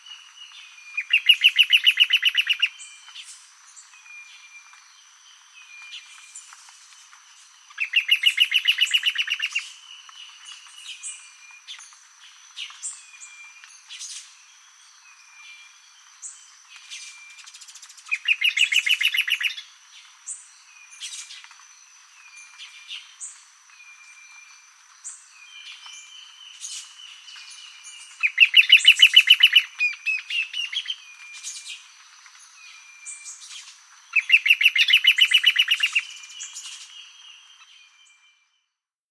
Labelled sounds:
Dusky Antbird (Cercomacroides tyrannina)
- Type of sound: song
- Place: Reserva Mangaloma, Pichincha, Ecuador
- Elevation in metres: 850
- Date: 2015-04-02 07:00